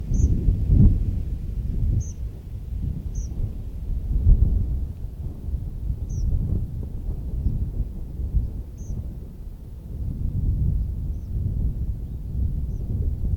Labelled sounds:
Tree Pipit (Anthus trivialis)
- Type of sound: flight call
- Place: Turøy, Øygarden, Vestland, Norway
- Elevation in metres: 20
- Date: 2021-09-17 10:00